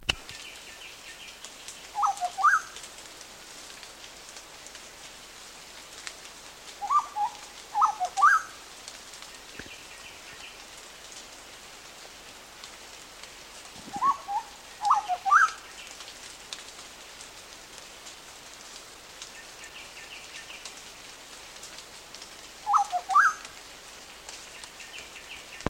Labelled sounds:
Large Scimitar Babbler (Erythrogenys hypoleucos)
- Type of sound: song
- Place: Ho Ke Go, Vietnam
- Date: 1994-06-19
- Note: Previously published on AVoCet as AV5534. Certainty: 100%. ID determined by: [Ed.: very similar to XC recordings]. GPS: for Ke Go, Threatened Birds of Asia. Habitat: logged forest